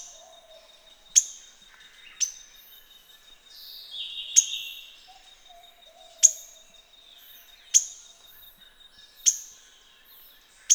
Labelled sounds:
Grey-throated Leaftosser (Sclerurus albigularis)
- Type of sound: call